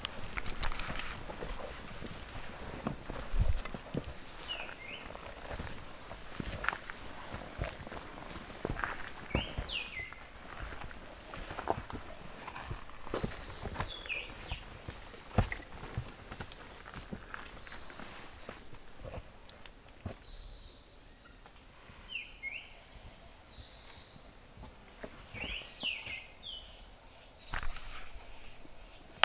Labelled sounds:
Yellow-bellied Whistler (Pachycephala philippinensis)
- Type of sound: call
- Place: Lake Holon South Cotabato Mindanao, Philippines
- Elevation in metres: 1300
- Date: 2018-05-14 09:30